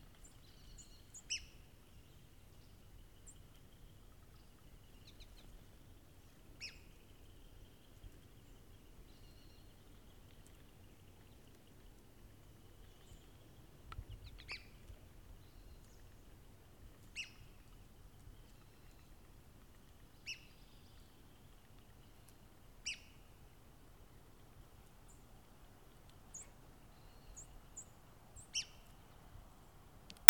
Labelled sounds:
Red-cockaded Woodpecker (Leuconotopicus borealis)
- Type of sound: call